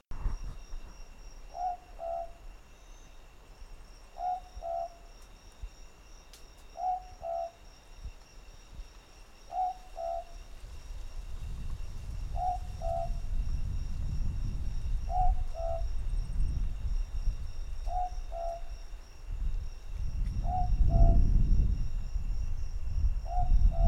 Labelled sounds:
Australian Boobook (Ninox boobook)
- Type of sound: call, song
- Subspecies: ocellata
- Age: juvenile
- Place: Sabu Barat, Kabupaten Sabu Raijua, Nusa Tenggara Timur, Indonesia
- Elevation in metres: 80
- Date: 2009-08-04 22:00
- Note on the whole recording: Probably the only recordings available of ssp ocellata in Indonesia. The hishing sound in the background of the adult's song is a begging call of a juvenile